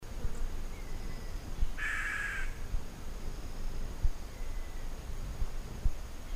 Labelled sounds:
Golden-green Woodpecker (Piculus chrysochloros)
- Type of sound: song
- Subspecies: paraensis
- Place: Mata da Ozara, São Sebastião do Tocantins, Tocantins, Brazil
- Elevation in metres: 110
- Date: 2014-06-26 10:30